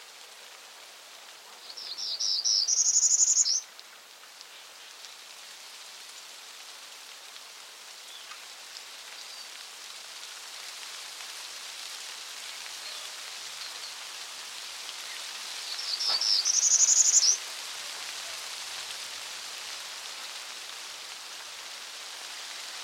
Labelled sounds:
Tropical Parula (Setophaga pitiayumi)
- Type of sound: song